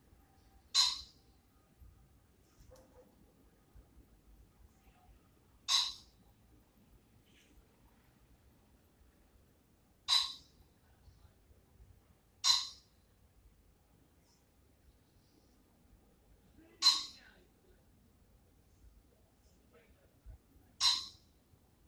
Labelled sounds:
Common Pheasant (Phasianus colchicus)
- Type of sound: call
- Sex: male
- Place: Camporosso, Provincia di Imperia, Liguria, Italy
- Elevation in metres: 0
- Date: 2020-10-06 12:21